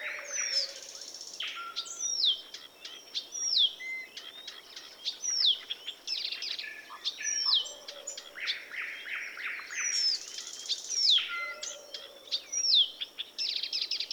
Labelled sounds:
Blyth's Reed Warbler (Acrocephalus dumetorum)